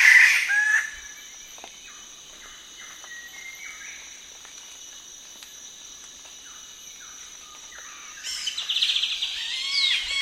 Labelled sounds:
Standardwing (Semioptera wallacii)